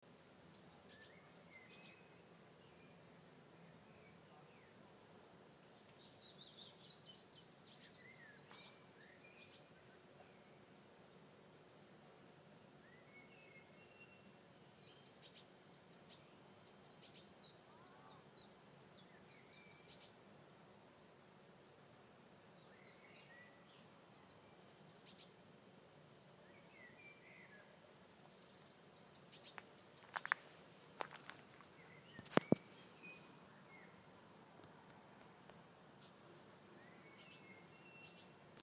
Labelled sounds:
Eurasian Blue Tit (Cyanistes caeruleus)
- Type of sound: song
- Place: Newark and Sherwood District, Nottinghamshire, England, United Kingdom
- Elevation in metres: 40
- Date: 2014-05-04 10:30